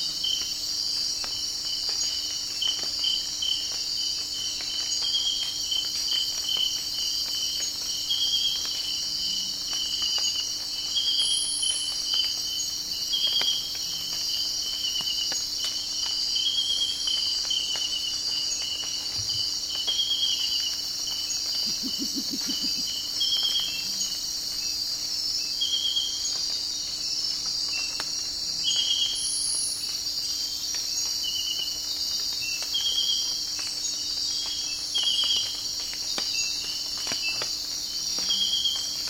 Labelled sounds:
Spectacled Owl (Pulsatrix perspicillata)